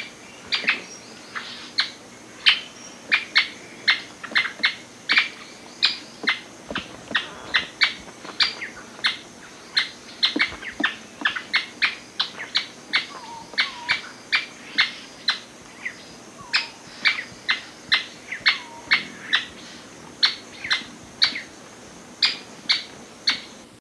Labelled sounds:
Straight-billed Woodcreeper (Dendroplex picus)
- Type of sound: call